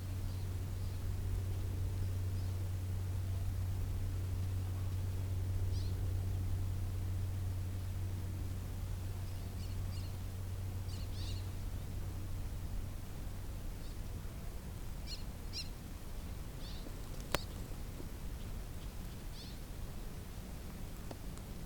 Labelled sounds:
White-breasted Woodswallow (Artamus leucorynchus)
- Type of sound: flight call